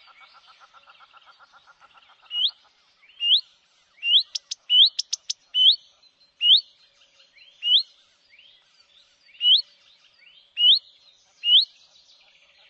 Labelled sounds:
Marsh Warbler (Acrocephalus palustris)
- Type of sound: song